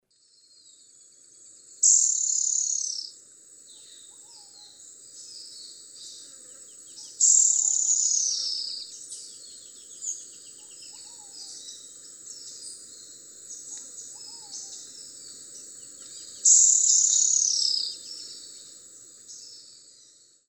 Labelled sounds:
Slate-throated Gnatcatcher (Polioptila schistaceigula)
- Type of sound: song
- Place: Esmeraldas: Playa de Oro, village and vicinity, Río Santiago, Ecuador
- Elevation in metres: 80
- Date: 1997-11-27